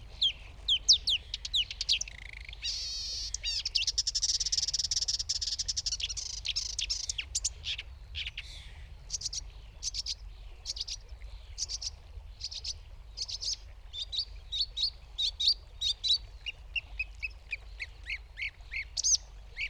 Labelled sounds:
Marsh Warbler (Acrocephalus palustris)
- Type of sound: song